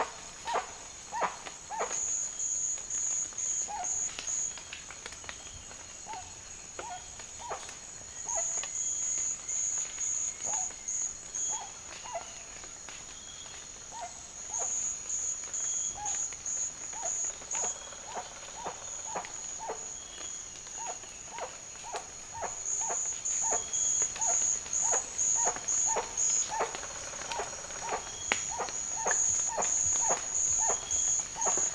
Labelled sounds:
Spix's Guan (Penelope jacquacu)
- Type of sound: call